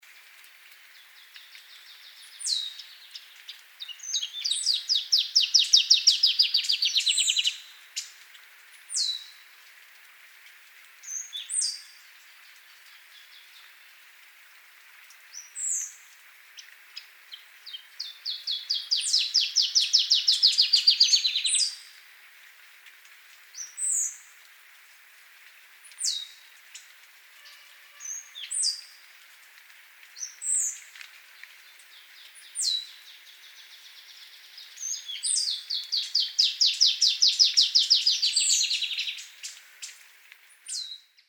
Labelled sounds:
Black-crested Warbler (Myiothlypis nigrocristata)
- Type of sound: song
- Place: Bogotá. Cerro Guadalupe, Colombia
- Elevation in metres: 3040
- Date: 2012-04-13 07:27
- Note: Montane forest. Pair. Natural